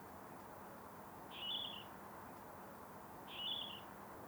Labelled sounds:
Water Rail (Rallus aquaticus)
- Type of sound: nocturnal flight call
- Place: Arrondissement Brugge (near Brugge), West-Vlaanderen, Vlaams Gewest, Belgium
- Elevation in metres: 10
- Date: 2024-03-22 03:00